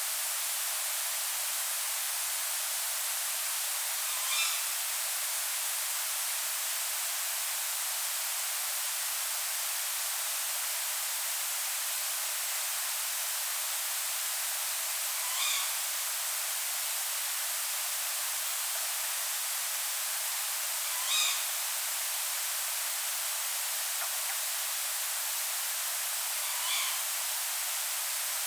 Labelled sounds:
Tawny Owl (Strix aluco)
- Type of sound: call